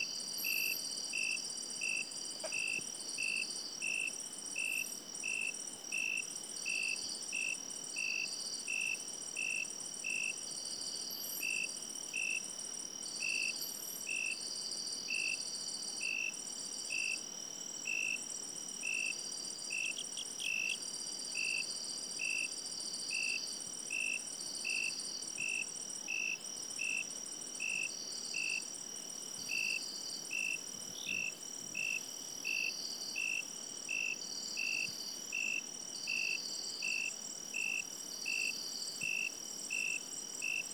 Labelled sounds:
Oecanthus indicus
- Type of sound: calling song